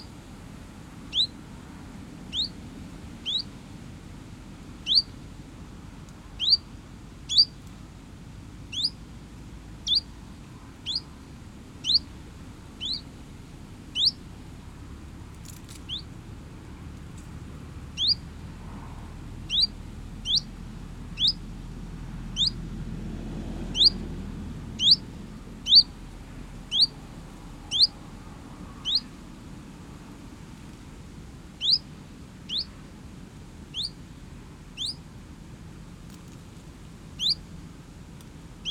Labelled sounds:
Common Chiffchaff (Phylloscopus collybita)
- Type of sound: call